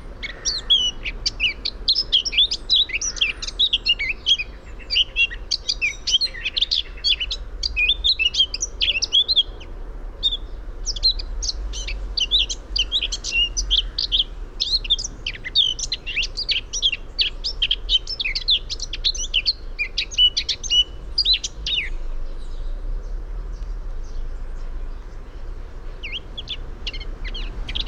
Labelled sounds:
Eurasian Blackcap (Sylvia atricapilla)
- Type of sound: song